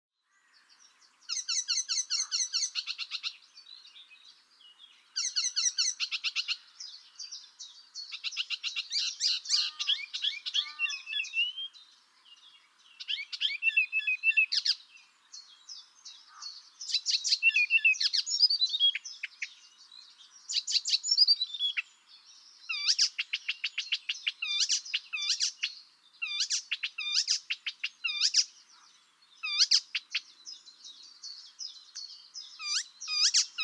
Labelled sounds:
Icterine Warbler (Hippolais icterina)
- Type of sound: song
- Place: Mechels Broek, Mechelen, Antwerpen, Belgium
- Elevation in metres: 0
- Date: 2020-05-31 06:30